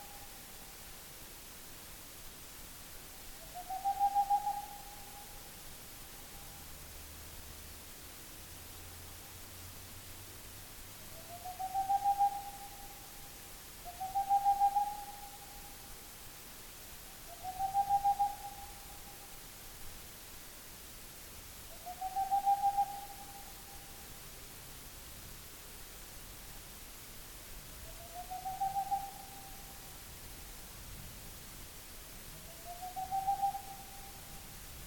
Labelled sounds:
Boreal Owl (Aegolius funereus)
- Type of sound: song